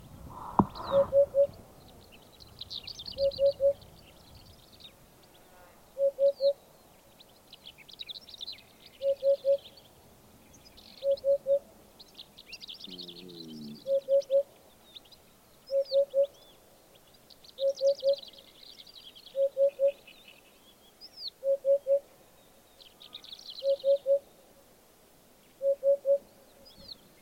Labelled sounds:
Eurasian Hoopoe (Upupa epops)
- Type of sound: song
- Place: Bajo Aragón (near Alcañiz), Teruel, Aragon, Spain
- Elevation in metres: 360
- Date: 2023-05-21 11:00